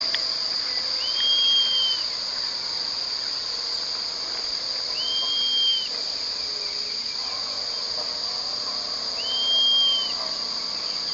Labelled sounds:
Rusty-margined Flycatcher (Myiozetetes cayanensis)
- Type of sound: call
- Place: La Soledad Tunnel, 20 km NW Barinitas, Barinas, Venezuela
- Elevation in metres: 1700
- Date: 2011-03-02